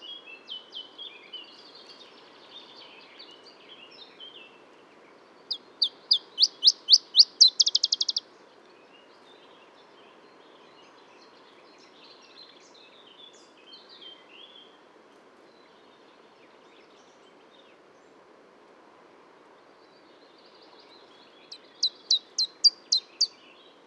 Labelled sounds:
Iberian Chiffchaff (Phylloscopus ibericus)
- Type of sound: song